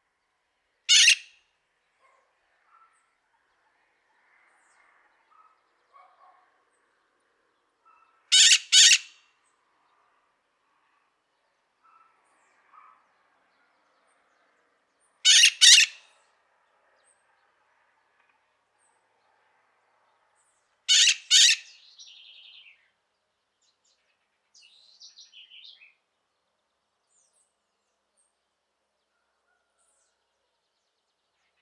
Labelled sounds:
White-eyed Parakeet (Psittacara leucophthalmus)